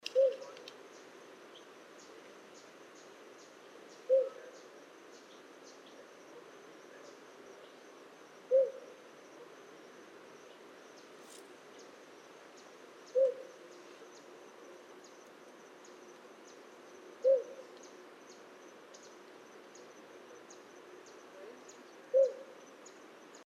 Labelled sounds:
Russet-crowned Motmot (Momotus mexicanus)
- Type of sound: call
- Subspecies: saturatus
- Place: near Arriaga, Chiapas, Mexico
- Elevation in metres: 200
- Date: 2015-03-29 17:36